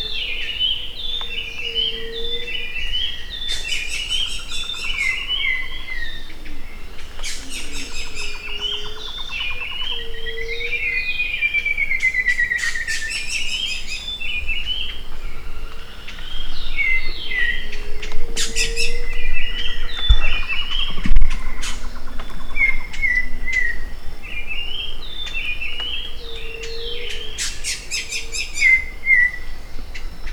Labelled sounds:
Ivory-billed Woodcreeper (Xiphorhynchus flavigaster)
- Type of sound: song